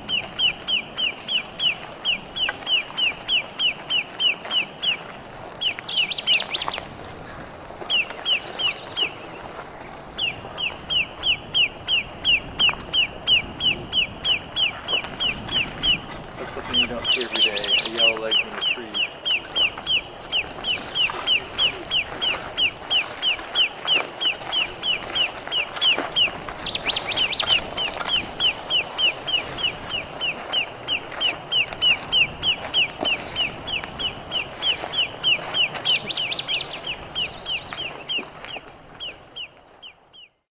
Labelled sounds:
Lesser Yellowlegs (Tringa flavipes)
- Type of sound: song